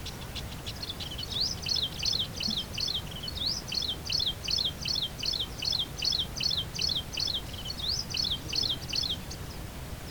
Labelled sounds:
Jungle Prinia (Prinia sylvatica)
- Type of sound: song